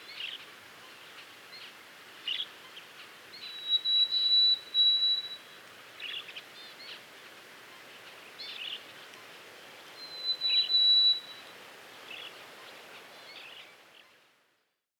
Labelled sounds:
Pied Honeyeater (Certhionyx variegatus)
- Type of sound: song